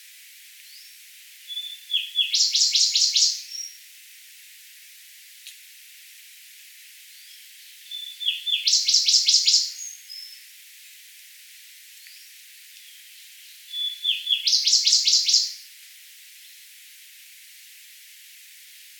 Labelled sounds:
Cinnamon Bracken Warbler (Bradypterus cinnamomeus)
- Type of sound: song
- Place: Morungole Forest Reserve, Kaabong District, Northern Region, Uganda
- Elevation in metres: 2500
- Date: 2016-07-31 07:05